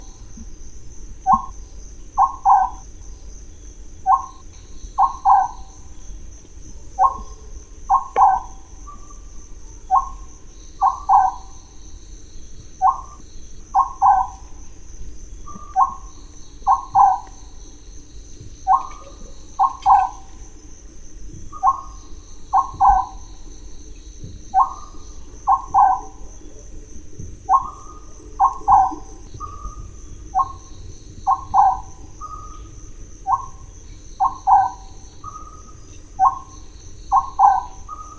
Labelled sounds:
Oriental Scops Owl (Otus sunia)
- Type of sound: call
- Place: Khotigao, Uttara Kannada, Goa, India
- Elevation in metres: 110
- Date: 2009-03-09 20:00